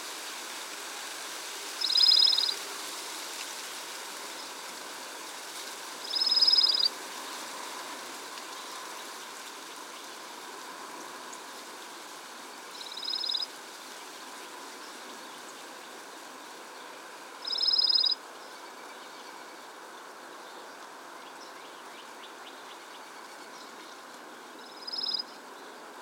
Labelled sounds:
Dark-eyed Junco (Junco hyemalis)
- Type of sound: song